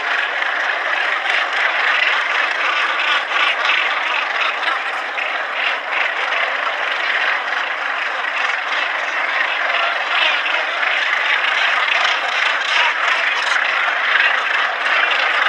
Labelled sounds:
Northern Gannet (Morus bassanus)
- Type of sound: call